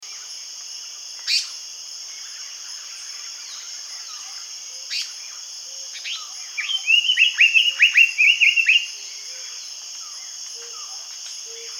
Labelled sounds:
African Paradise Flycatcher (Terpsiphone viridis)
- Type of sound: call, song
- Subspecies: plumbeiceps
- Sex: male
- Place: Dzalamyama - s of lodge nr dambo, Central Region, Malawi
- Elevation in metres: 1200
- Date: 2015-12-14 07:39